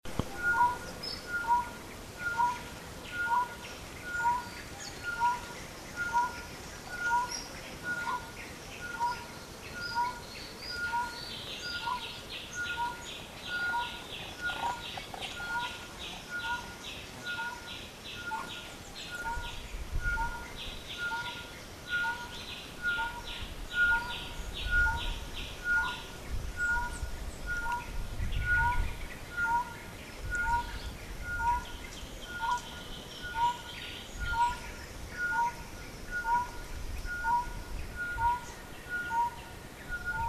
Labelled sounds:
Tropical Boubou (Laniarius major)
- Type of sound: call, song
- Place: Ol Doinyo Sabuk National Park, Machakos, Kenya
- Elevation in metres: 2100
- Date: 2012-06-02 14:00